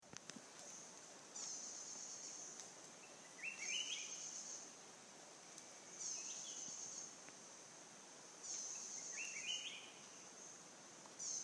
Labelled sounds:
Black-crested Bulbul (Rubigula flaviventris)
- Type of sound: song
- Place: Sri Phang Nga National Park, Khura Buri, Chang Wat Phang-nga, Thailand
- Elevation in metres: 70
- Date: 2016-04-10 17:30